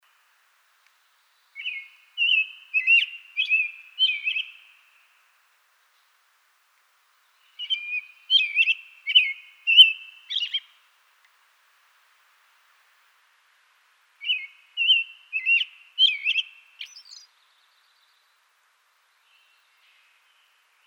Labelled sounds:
American Robin (Turdus migratorius)
- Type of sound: song
- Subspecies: propinquus
- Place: Banff National Park, Division No. 15, Alberta, Canada
- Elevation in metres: 1400
- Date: 2014-06-09 21:59
- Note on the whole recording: vesper song, Johnston Canyon